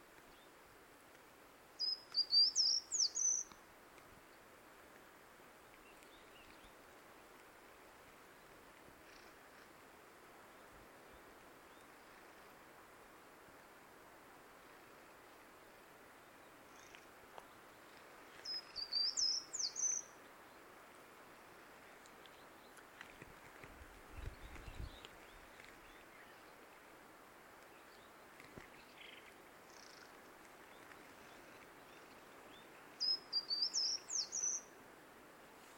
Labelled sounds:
Short-toed Treecreeper (Certhia brachydactyla)
- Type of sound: song
- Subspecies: dorotheae
- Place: Troodos Visitor Centre, Cyprus
- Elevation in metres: 1715
- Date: 2013-02-22 06:14
- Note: slight noise reduction